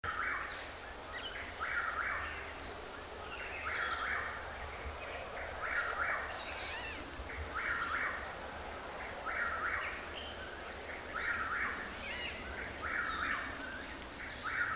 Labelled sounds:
Chuck-will's-widow (Antrostomus carolinensis)
- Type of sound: call, song
- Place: Tillinghast Pond Management Area (near West Greenwich), Kent County, Rhode Island, United States
- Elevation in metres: 130
- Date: 2022-06-01 08:30